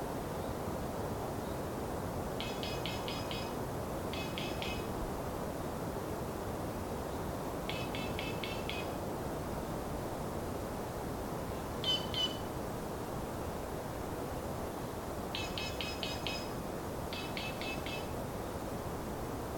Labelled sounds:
Inca Jay (Cyanocorax yncas)